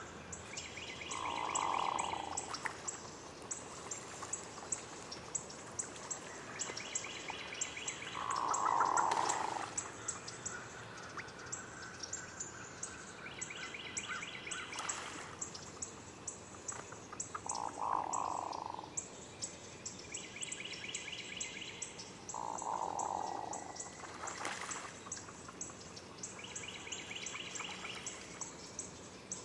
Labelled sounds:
Hooded Merganser (Lophodytes cucullatus)
- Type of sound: call